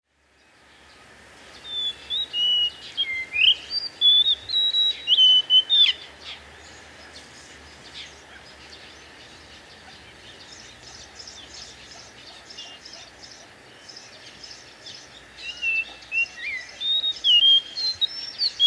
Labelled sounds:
Blue Whistling Thrush (Myophonus caeruleus)
- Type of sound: song
- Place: Bonday, Paro, Bhutan
- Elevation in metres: 2200
- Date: 2018-05-19 08:00
- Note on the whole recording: Singing from top of tall tree. Mono rec. Røde NTG-3/MixPre3